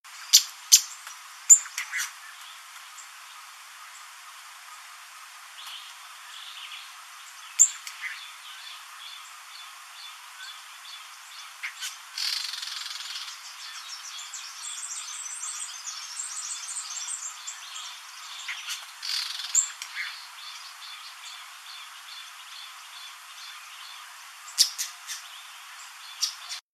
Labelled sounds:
Black-backed Puffback (Dryoscopus cubla)
- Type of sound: call
- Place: Bathurst, Eastern Cape, South Africa
- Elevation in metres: 240
- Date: 2015-06-13 10:05